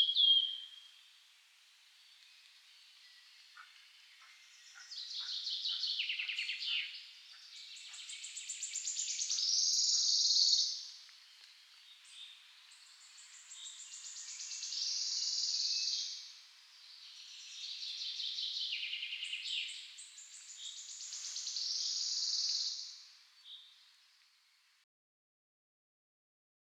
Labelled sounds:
Wood Warbler (Phylloscopus sibilatrix)
- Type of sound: song